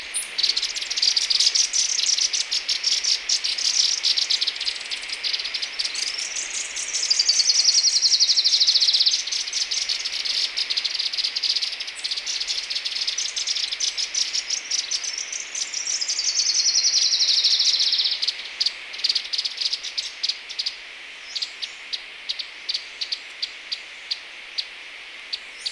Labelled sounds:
Pale-legged Warbler (Myiothlypis signata)
- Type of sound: duet
- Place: Manu Andean Slope, Cuzco, Peru
- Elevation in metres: 1000
- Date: 1995-06-27 07:30
- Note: ID certainty 100%. (Archiv. tape 30 side A track 12 seq. A)